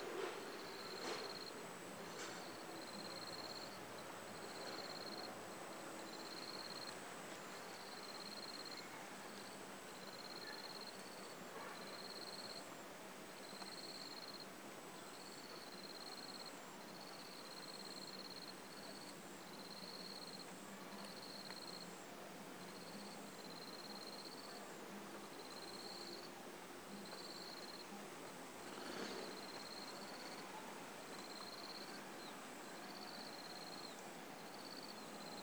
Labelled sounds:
Loxoblemmus parabolicus
- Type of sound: calling song